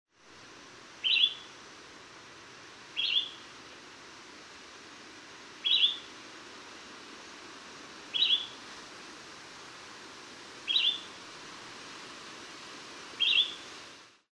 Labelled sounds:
Sombre Greenbul (Andropadus importunus)